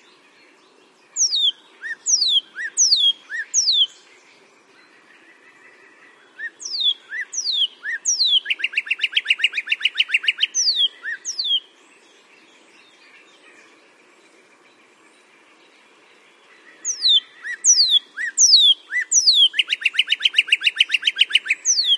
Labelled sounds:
Northern Cardinal (Cardinalis cardinalis)
- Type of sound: song